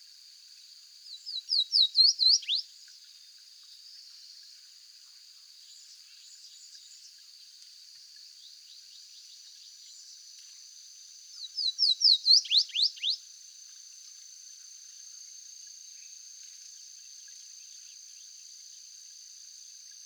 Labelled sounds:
Cinnamon-rumped Seedeater (Sporophila torqueola)
- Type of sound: song
- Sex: male
- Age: juvenile
- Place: San Pablo Etla, San Pablo Etla, Oaxaca, Mexico
- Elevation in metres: 1700
- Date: 2021-08-11 08:00